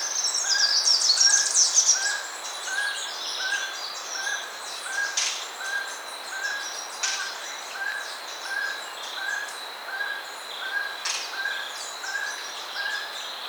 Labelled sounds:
Crimson-rumped Toucanet (Aulacorhynchus haematopygus)
- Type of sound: song